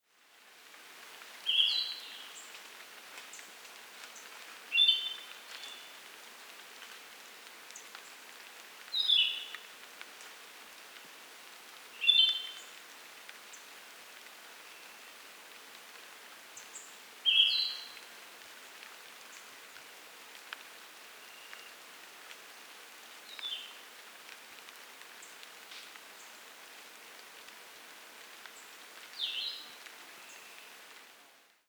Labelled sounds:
Andean Solitaire (Myadestes ralloides)
- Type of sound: song
- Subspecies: venezuelensis
- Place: Cabañas San Isidro, Cosanga, Napo, Ecuador
- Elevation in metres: 2100
- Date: 2015-02-26 14:00
- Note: Sennheiser ME66 +FEL 3.5 MX + Sony M10; high-pass filter (2000Hz, 6dB)